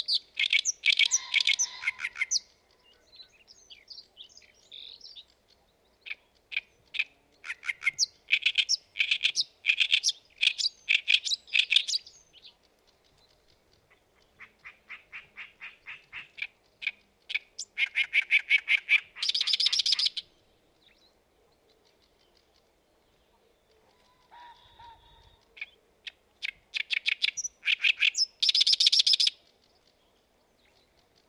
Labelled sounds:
Oriental Reed Warbler (Acrocephalus orientalis)
- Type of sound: song